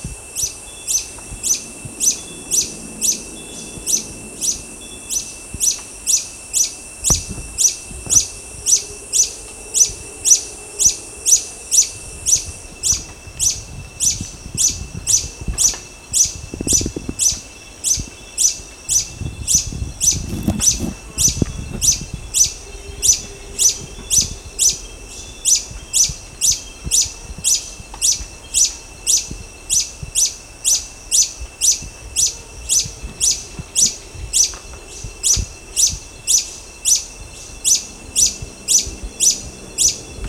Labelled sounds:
Long-billed Hermit (Phaethornis longirostris)
- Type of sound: song